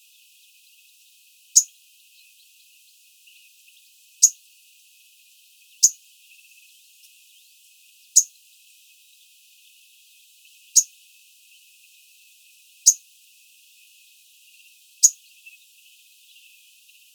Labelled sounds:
Savi's Warbler (Locustella luscinioides)
- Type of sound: call
- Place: Alatyr, Russian Federation
- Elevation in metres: 80
- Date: 2014-06-19 16:30